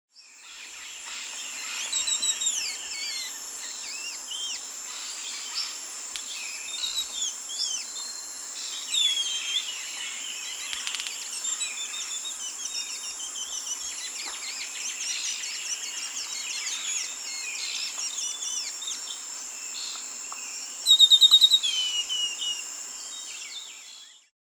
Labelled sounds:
Cinnamon Becard (Pachyramphus cinnamomeus)
- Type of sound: calls, song, bill or wing snaps
- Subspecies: cinnamomeus
- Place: Esmeraldas: San Miguel, Río Cayapas, Ecuador
- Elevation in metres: 70